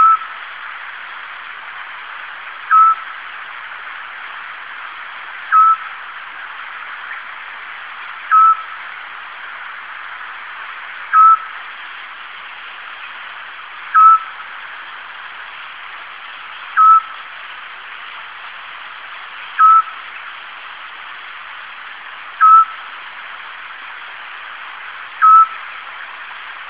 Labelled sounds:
Eurasian Scops Owl (Otus scops)
- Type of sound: song